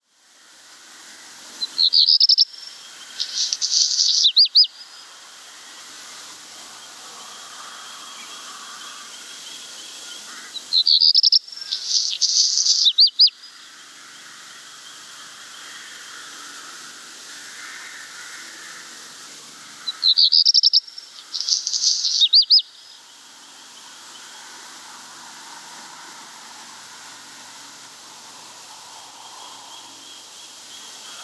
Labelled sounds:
Black Redstart (Phoenicurus ochruros)
- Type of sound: song
- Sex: male
- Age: adult
- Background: Rook (Corvus frugilegus)
- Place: Skive, Skive Municipality, Central Denmark Region, Denmark
- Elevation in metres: 0
- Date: 2020-04-19 09:45
- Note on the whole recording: Bird singing from a rooftop amongst large grain and feed storage buildings. Some nose reduction through EQ to fade out nearby rook colony and the compressor noise from grain silos